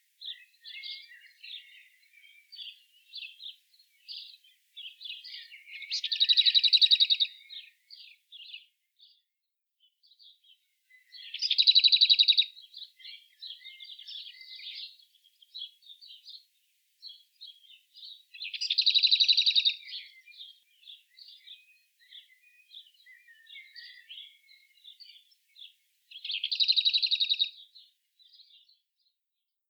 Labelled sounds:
Lesser Whitethroat (Curruca curruca)
- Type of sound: song